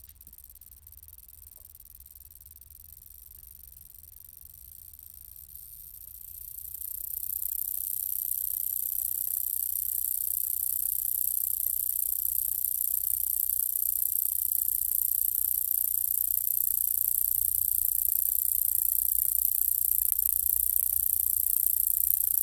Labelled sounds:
Heath Bushcricket (Gampsocleis glabra)
- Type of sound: calling song